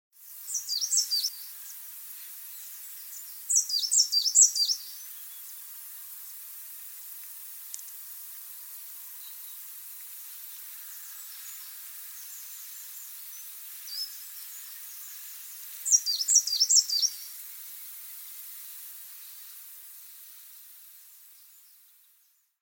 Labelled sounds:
Coal Tit (Periparus ater)
- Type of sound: song
- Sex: male
- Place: Sítio de Cabanas, São Vicente, Braga, Braga, Portugal
- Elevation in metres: 150
- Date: 2021-04-16 10:11